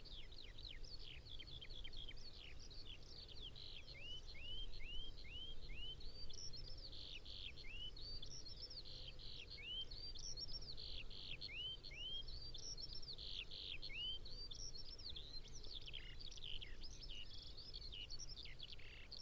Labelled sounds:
Eurasian Skylark (Alauda arvensis)
- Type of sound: song